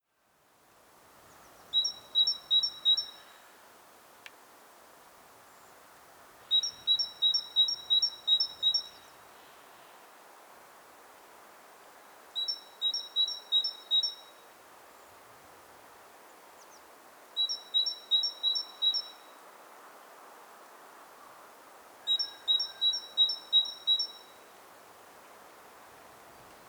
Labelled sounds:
Great Tit (Parus major)
- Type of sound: song
- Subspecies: major
- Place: Mercantour National Park (near Breil-sur-Roya), Alpes-Maritimes, Provence-Alpes-Côte d'Azur, France
- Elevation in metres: 900
- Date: 2015-04-06 13:30